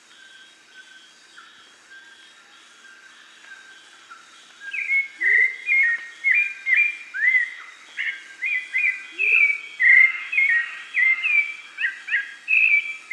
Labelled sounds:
Hauxwell's Thrush (Turdus hauxwelli)
- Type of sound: song